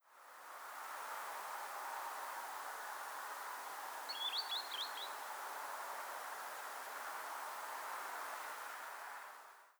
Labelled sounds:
Green Sandpiper (Tringa ochropus)
- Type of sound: nocturnal flight call
- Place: Tartu, Tartu City, Tartu maakond, Estonia
- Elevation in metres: 70
- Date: 2020-04-17 23:30